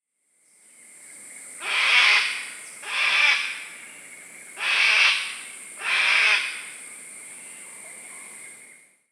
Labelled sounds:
Sulphur-crested Cockatoo (Cacatua galerita)
- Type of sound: call
- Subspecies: galerita
- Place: Cow Bay, Douglas Shire, Queensland, Australia
- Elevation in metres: 50
- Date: 2017-01-17 09:00